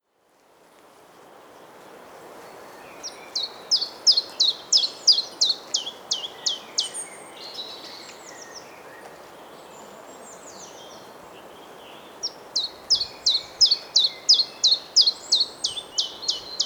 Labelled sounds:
Common Chiffchaff (Phylloscopus collybita)
- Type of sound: song
- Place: Vartiokylänlahti, Helsinki, Uusimaa, Finland
- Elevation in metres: 0
- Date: 2020-05-01 09:30